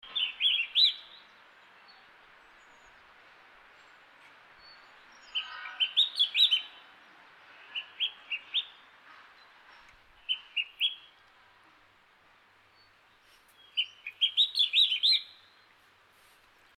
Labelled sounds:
Collared Finchbill (Spizixos semitorques)
- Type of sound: call
- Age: adult
- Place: 木鱼, Hubei Province Shen Nongjia NR, China
- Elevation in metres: 1400
- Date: 2023-05-15 11:06